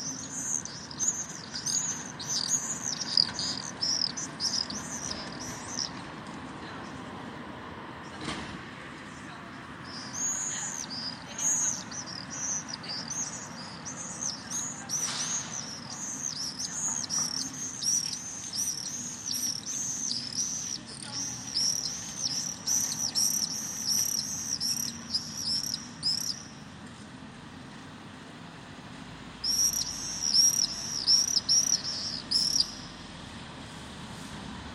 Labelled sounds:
Common Swift (Apus apus)